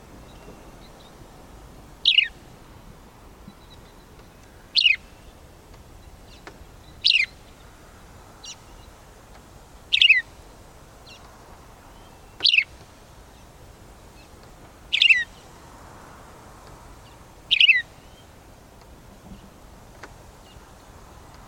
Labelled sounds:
Eastern Clapper Lark (Mirafra fasciolata)
- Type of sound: call